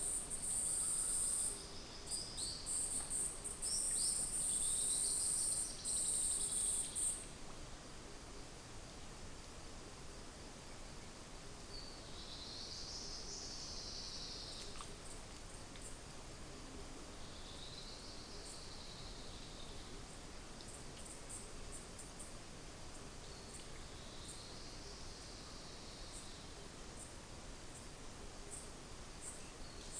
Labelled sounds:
Hodgson's Hawk-Cuckoo (Hierococcyx nisicolor)
- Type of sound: song
- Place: Wangdue Phodrang, Bhutan
- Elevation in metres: 1300
- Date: 2017-04-26 22:30
- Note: This recording came from a Static-Sensor placed at a site near Ada Lake, Lomtshokha, Tsirang, Bhutan (precise co-ords currently unavailable) Not Filtered Rising/falling call